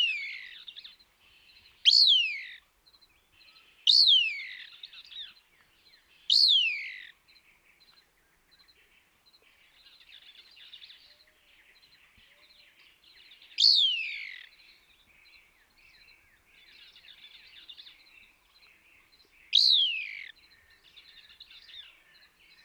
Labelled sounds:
Couch's Kingbird (Tyrannus couchii)
- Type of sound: call